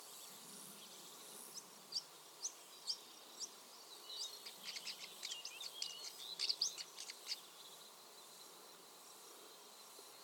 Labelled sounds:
Red-backed Shrike (Lanius collurio)
- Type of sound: alarm call, imitation, song
- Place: Forest of Fontainebleau (near Arbonne-la-Forêt), Seine-et-Marne, Île-de-France, France
- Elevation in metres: 100
- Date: 2021-06-19 11:30